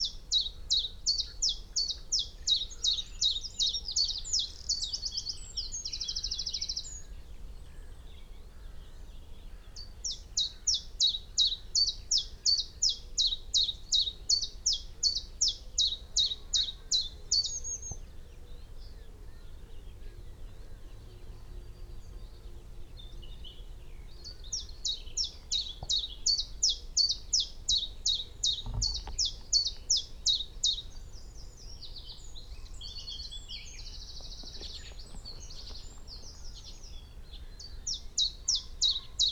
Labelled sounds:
Common Chiffchaff (Phylloscopus collybita)
- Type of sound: song
- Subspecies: collybita
- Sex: male
- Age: adult
- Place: Ryedale District (near Weaverthorpe), North Yorkshire, England, United Kingdom
- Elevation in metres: 140
- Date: 2023-05-18 07:10
- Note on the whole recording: Chiffchaff song ... not edited ... background noise ... sass pointing at crow's nest